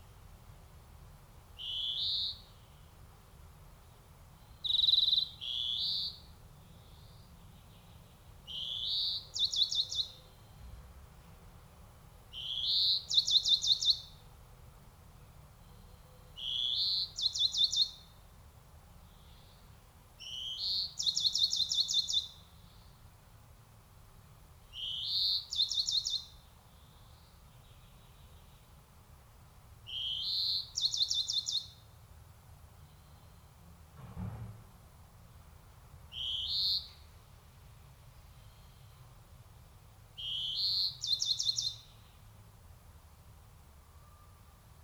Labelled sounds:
European Greenfinch (Chloris chloris)
- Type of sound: song